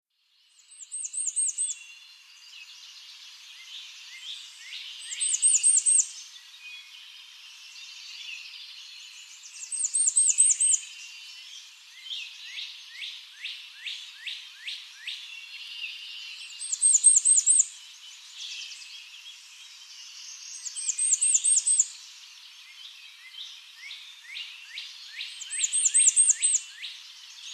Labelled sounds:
Cape May Warbler (Setophaga tigrina)
- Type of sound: song
- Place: Lower Moreland (near Huntingdon Valley), Montgomery, Pennsylvania, United States
- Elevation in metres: 40
- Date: 2012-05-06 07:30